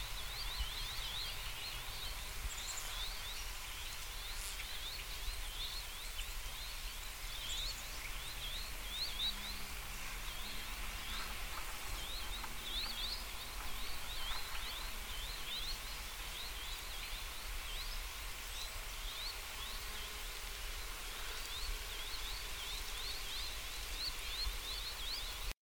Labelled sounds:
Barn Swallow (Hirundo rustica)
- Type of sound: given in flight Recorded on a Marantz PMD661 recorder using a Sennheiser ME66 microphone. playback-used:no